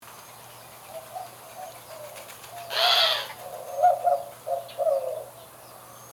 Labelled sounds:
Eurasian Collared Dove (Streptopelia decaocto)
- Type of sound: flight call
- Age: adult
- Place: LCR 2021 Yuma field house, Yuma County, Arizona, United States
- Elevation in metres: 60
- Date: 2023-06-04 08:30
- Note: About 10m away in suburban yard